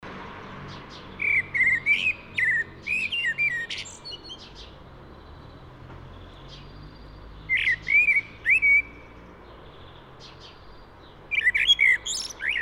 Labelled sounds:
Common Blackbird (Turdus merula)
- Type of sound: song
- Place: Anatoliki Attiki (near Voula), Attica, Attica, Greece
- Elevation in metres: 20
- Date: 2017-03-17 07:00